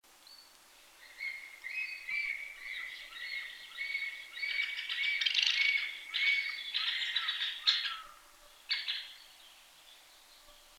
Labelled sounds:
Black Stork (Ciconia nigra)
- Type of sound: song
- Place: Gmina Leoncin (near Leoncin), nowodworski, mazowieckie, Poland
- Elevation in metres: 70
- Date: 2014-04-17 11:00